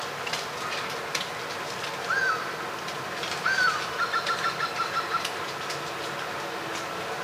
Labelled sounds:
Great Spotted Cuckoo (Clamator glandarius)
- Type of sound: nocturnal flight call
- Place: Montpellier, Hérault, Occitanie, France
- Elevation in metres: 40
- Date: 2022-05-08 23:11